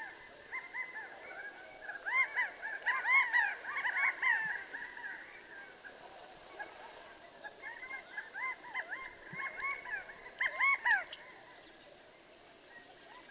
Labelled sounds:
California Quail (Callipepla californica)